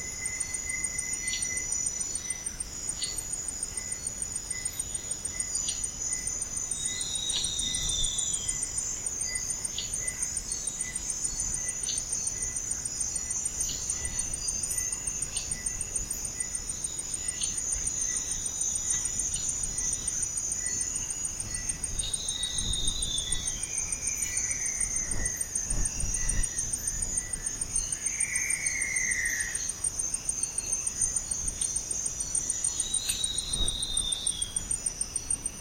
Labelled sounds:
Rusty Tinamou (Crypturellus brevirostris)
- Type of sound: song